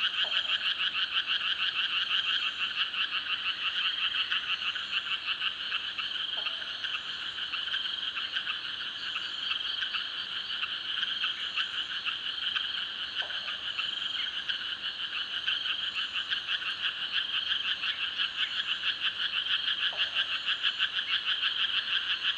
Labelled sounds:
Broad-palmed Frog (Litoria latopalmata)
- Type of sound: advertisement call